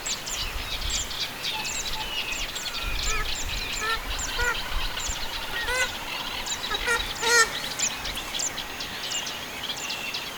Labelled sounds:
Western Swamphen (Porphyrio porphyrio)
- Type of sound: call
- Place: Marjal dels Moros (Sagunt), Valencia, Comunidad Valenciana, Spain
- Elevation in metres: 0
- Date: 2020-06-11 11:15
- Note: Grabado en una zona inundada con isletas de carrizal y Tamarix